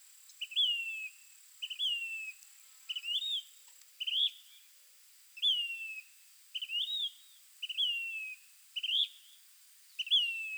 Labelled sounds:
Say's Phoebe (Sayornis saya)
- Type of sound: song